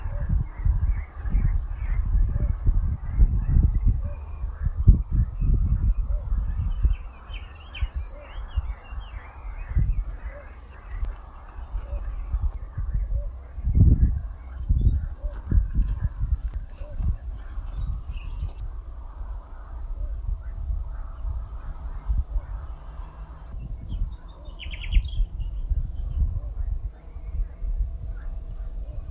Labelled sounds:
Little Bittern (Ixobrychus minutus)
- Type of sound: song
- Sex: male
- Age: adult
- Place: Arrondissement de Privas (near Le Pouzin), Ardèche, Auvergne-Rhône-Alpes, France
- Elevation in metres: 90
- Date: 2022-06-13 20:30